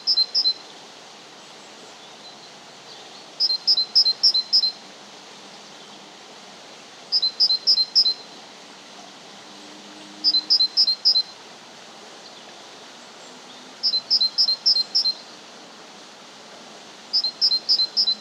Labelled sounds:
Great Tit (Parus major)
- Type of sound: song